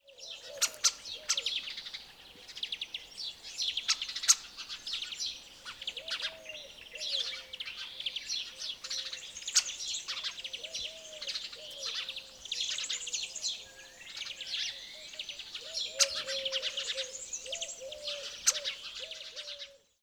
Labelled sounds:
Spotless Starling (Sturnus unicolor)
- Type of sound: alarm call
- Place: Mazzouna, Sidi Bou Zid, Tunisia
- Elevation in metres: 120
- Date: 2016-02-12 07:00